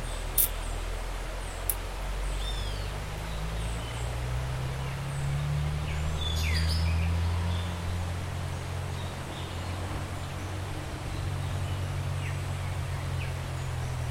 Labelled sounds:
Olivaceous Saltator (Saltator olivascens)
- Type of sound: song